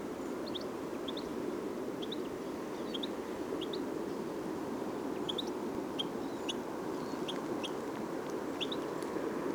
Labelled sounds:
European Goldfinch (Carduelis carduelis)
- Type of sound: flight call
- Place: Pape, Rucavas pagasts, Latvia
- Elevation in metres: 0
- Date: 2005-10-28 08:30